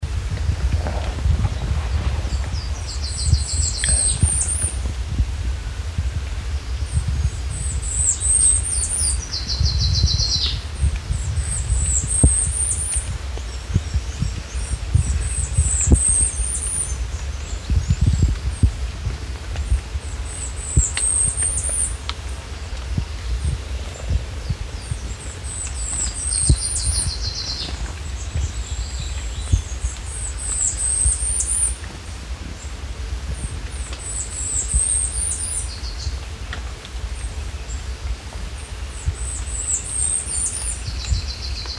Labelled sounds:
Tanager Finch (Oreothraupis arremonops)
- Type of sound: song
- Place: Pichincha: Tandayapa ridge 3 km SSW Tandayapa, Ecuador
- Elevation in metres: 2300
- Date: 1999-12-19